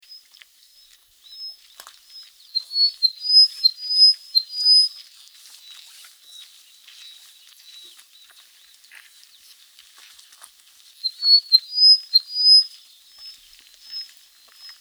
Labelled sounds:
Upland Pipit (Anthus sylvanus)
- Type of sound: song
- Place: pangot uttarakhand, India
- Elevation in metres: 2200
- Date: 2016-04-08 06:50